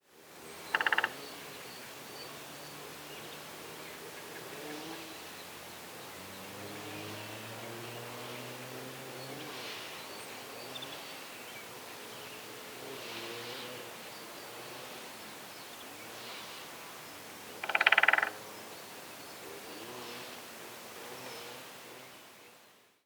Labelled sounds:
Great Spotted Woodpecker (Dendrocopos major)
- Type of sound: drumming
- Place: Santa Maria, Tavira, Faro, Portugal
- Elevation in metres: 10
- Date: 2020-01-29 15:38
- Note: Same bird XC527778 Recorder: Zoom H1n. Windscreen: Zoom WSU-1 Editing: Audacity (High-pass filter 250Hz/6dB, sound normalized to -3dB)